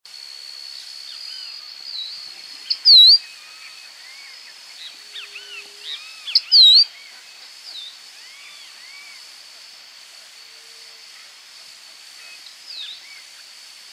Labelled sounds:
Spot-tailed Nightjar (Hydropsalis maculicaudus)
- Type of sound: song
- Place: Rio Araguaia, Parque Estadual do Cantão, Pium, Tocantins, Brazil
- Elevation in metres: 160
- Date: 1999-09-20 18:35
- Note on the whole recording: DCB 279-3